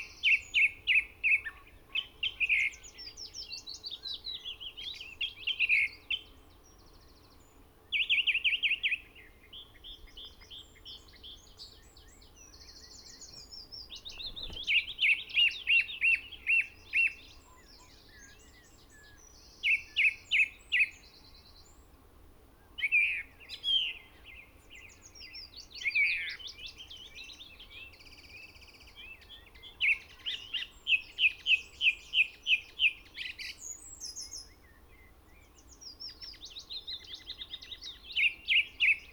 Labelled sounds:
Song Thrush (Turdus philomelos)
- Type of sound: song